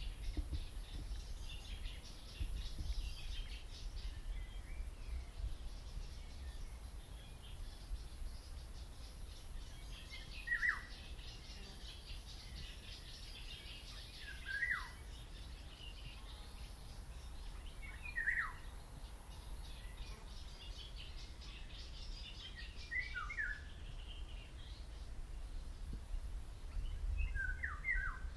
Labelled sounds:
Eurasian Golden Oriole (Oriolus oriolus)